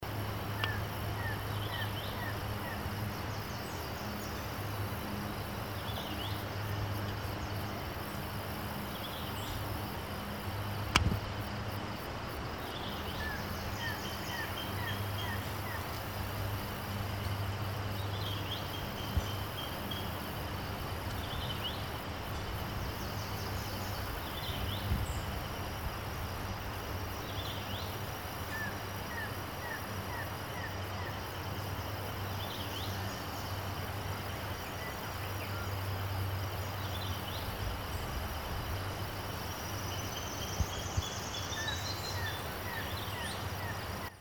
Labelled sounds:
Uniform Antshrike (Thamnophilus unicolor)
- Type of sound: song
- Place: Clarita Botero, Ibagué, Tolima, Colombia
- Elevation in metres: 1600
- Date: 2013-06-09 09:26